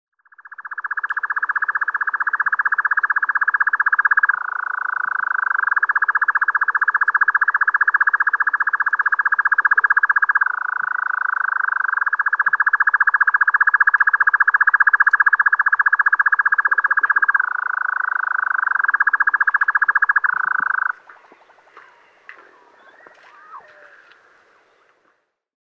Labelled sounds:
Square-tailed Nightjar (Caprimulgus fossii)
- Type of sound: song
- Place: Mutinondo Wilderness area, Northern Province, Zambia
- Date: 2016-09-13 05:15